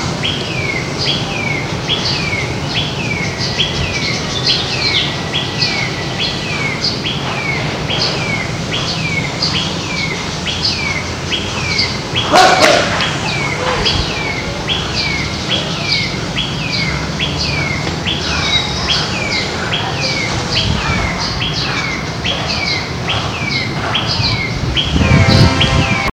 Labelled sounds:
Philippine Tailorbird (Orthotomus castaneiceps)
- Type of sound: song